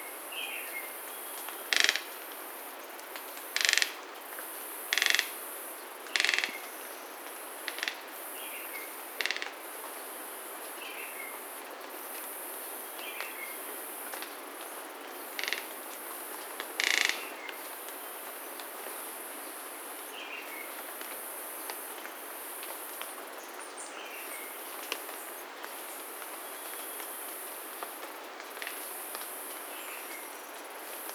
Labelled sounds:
Black-billed Mountain Toucan (Andigena nigrirostris)
- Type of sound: call